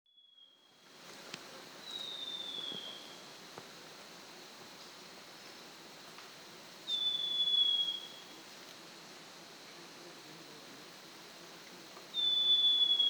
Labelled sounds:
Eyebrowed Wren-Babbler (Napothera epilepidota)
- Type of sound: song
- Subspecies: roberti
- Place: Dehing-Patkai WLS -- Soraipung Range, India
- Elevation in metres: 170
- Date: 2020-11-24 14:23